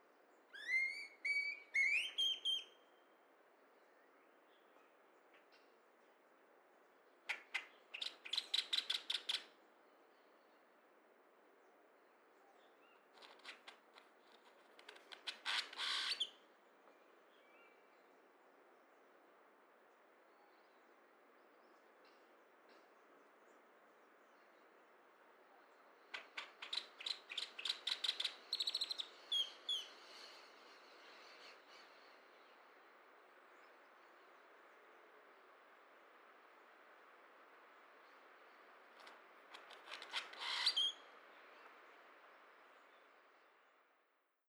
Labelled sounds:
Great-tailed Grackle (Quiscalus mexicanus)
- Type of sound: song